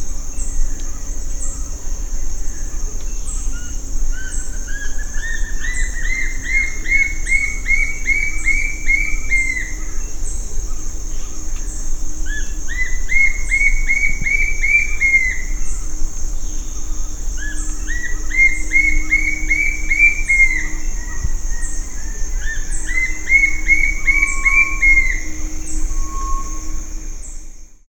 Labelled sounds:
Citron-bellied Attila (Attila citriniventris)
- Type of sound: song